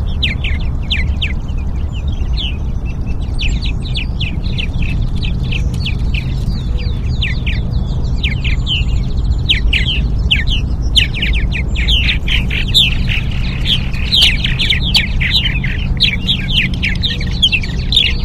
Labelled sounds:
Purple Martin (Progne subis)